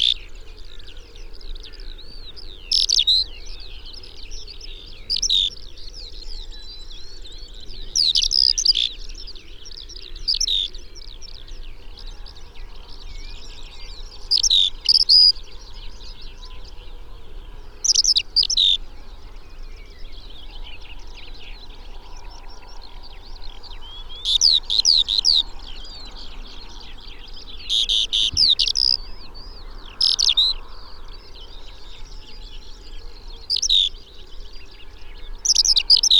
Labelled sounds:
Eurasian Skylark (Alauda arvensis)
- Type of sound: song